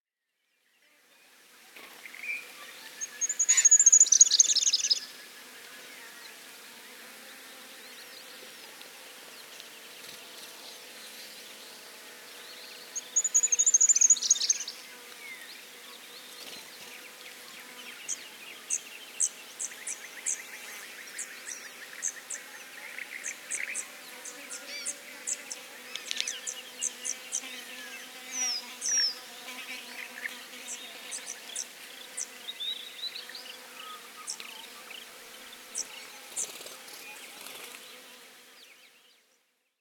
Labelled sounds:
Splendid Fairywren (Malurus splendens)
- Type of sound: call, song
- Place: Gluepot, South Australia, Australia
- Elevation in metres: 70
- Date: 2016-09-01 08:30